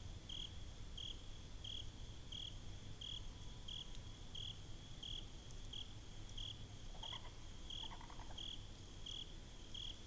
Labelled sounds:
Australian Masked Owl (Tyto novaehollandiae)